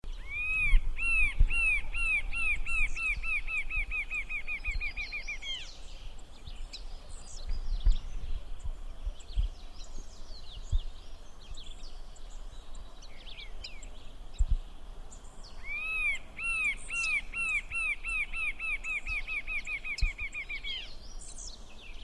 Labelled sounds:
Rufous-capped Antshrike (Thamnophilus ruficapillus)
- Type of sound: song
- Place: Estação Ecológica Mata Preta, Abelardo Luz, Santa Catarina, Brazil
- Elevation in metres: 950
- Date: 2017-01-27 08:30